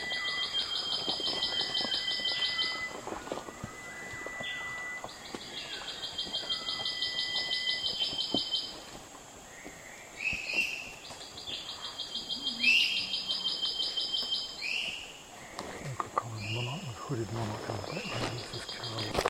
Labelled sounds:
Hooded Monarch (Symposiachrus manadensis)
- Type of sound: call